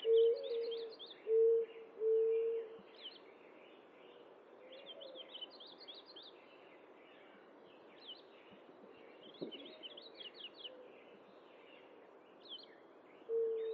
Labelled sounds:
Mourning Dove (Zenaida macroura)
- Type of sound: song